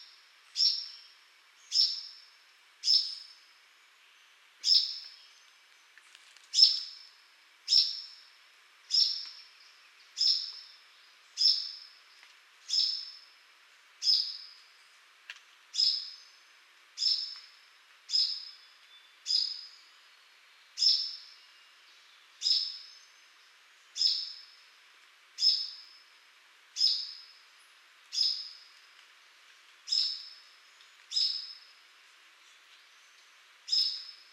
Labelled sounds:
Tawny-throated Leaftosser (Sclerurus mexicanus)
- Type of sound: call